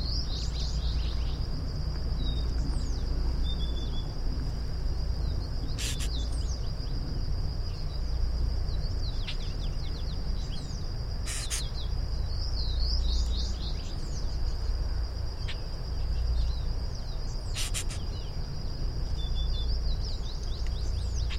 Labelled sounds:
Boucard's Wren (Campylorhynchus jocosus)
- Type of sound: call